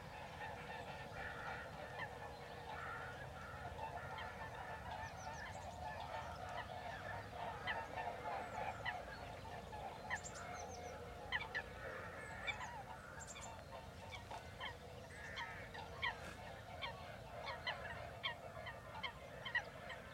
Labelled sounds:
Mute Swan (Cygnus olor)
- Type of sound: call, battement d'ailes, sifflement d'ailes
- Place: Sougéal, Ille-et-Vilaine, Bretagne, France
- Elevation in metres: 0
- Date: 2022-03-16 11:00